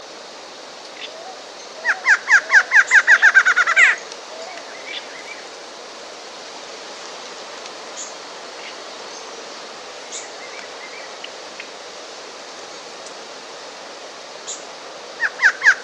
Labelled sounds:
Barred Antshrike (Thamnophilus doliatus)
- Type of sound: song
- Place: Ipuaçu, Santa Catarina, Brazil
- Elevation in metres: 700
- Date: 2015-05-23 08:00